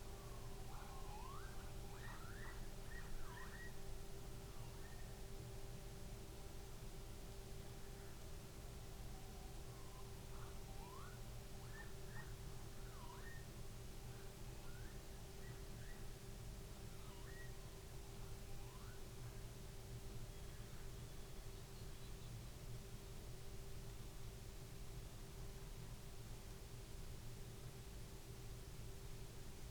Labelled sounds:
Northern Lapwing (Vanellus vanellus)